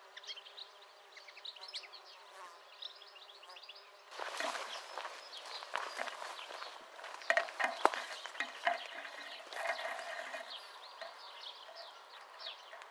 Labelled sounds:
Marsh Warbler (Acrocephalus palustris)
- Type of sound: song